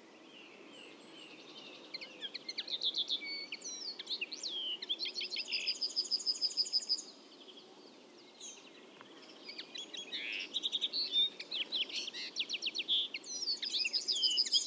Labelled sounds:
Common Linnet (Linaria cannabina)
- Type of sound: song